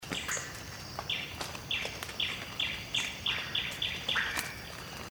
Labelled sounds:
Little Rush Warbler (Bradypterus baboecala)
- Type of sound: call
- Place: Bale, Oromia, Ethiopia
- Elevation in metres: 1800
- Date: 2018-09-29 10:00
- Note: Can anyone help me ID the repeating chirp in this recording?